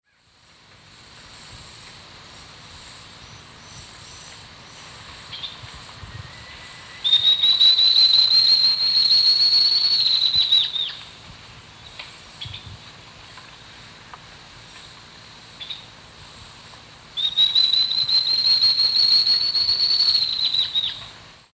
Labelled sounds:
Ocellated Antbird (Phaenostictus mcleannani)
- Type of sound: song
- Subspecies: pacificus
- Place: Esmeraldas: 18.5 road km NNW Alto Tambo, Ecuador
- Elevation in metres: 450